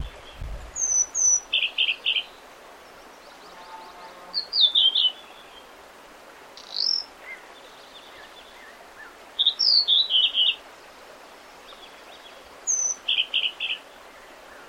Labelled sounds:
Firethroat (Calliope pectardens)
- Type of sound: song